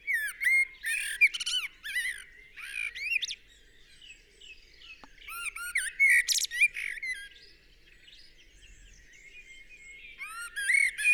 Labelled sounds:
Common Blackbird (Turdus merula)
- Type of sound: song